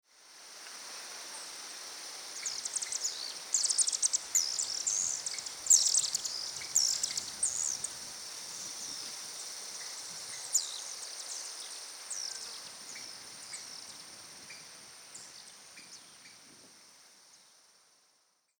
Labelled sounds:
Band-rumped Swift (Chaetura spinicaudus)
- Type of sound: flight call
- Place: Régina, Montagne tortue, French Guiana
- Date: 2010-09-14